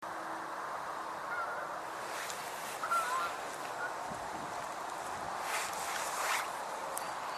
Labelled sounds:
Canada Goose (Branta canadensis)
- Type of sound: flight call
- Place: Neuenheimer Feld, Rhein-Neckar-Kreis (near Heidelberg), Karlsruhe, Baden-Württemberg, Germany
- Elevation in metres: 110
- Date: 2019-01-10 11:50
- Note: Two